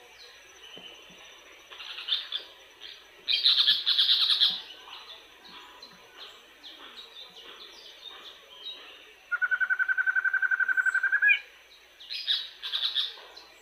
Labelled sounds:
Black-crowned Antshrike (Thamnophilus atrinucha)
- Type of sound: song